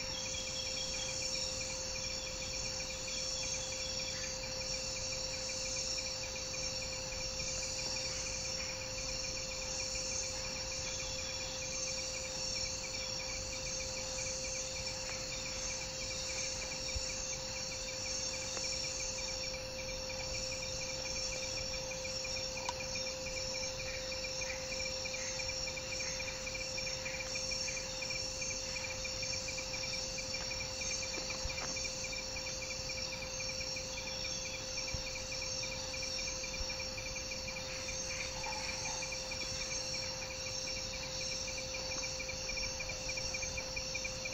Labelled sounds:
Osteocephalus oophagus